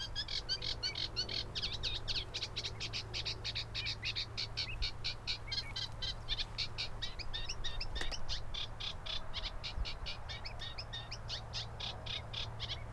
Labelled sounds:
Eurasian Reed Warbler (Acrocephalus scirpaceus)